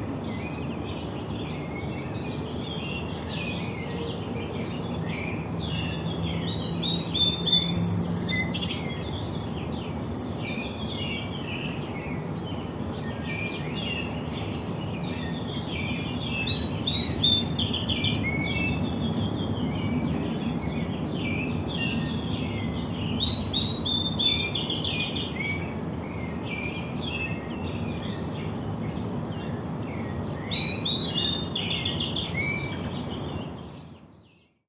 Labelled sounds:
Song Sparrow (Melospiza melodia)
- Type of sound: song